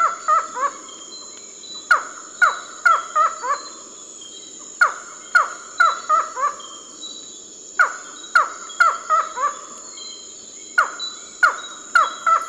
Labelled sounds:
Cryptic Forest Falcon (Micrastur mintoni)
- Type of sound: complex song